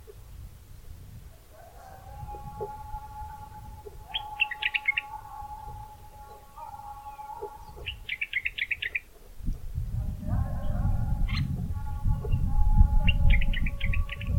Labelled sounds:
Fulvous Babbler (Argya fulva)
- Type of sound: song
- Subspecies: maroccana
- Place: Province d'Errachidia, Drâa-Tafilalet, Morocco
- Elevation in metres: 750
- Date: 2018-11-09 04:00